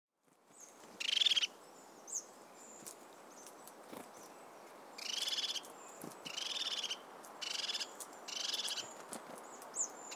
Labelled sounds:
European Crested Tit (Lophophanes cristatus)
- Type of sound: alarm call
- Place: Salvezines, Aude, Occitanie, France
- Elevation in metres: 1100
- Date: 2022-02-27 09:20
- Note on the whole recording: The birds found my microphone! m10 + internal mics